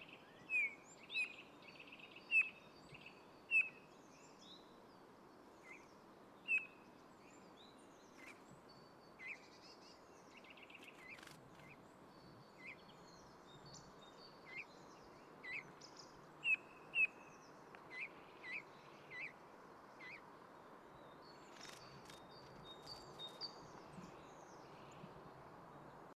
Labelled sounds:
Eurasian Bullfinch (Pyrrhula pyrrhula)
- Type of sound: song